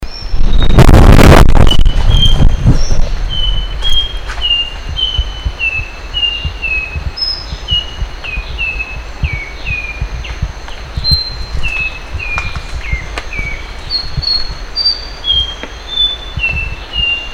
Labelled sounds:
Northern Nightingale-Wren (Microcerculus philomela)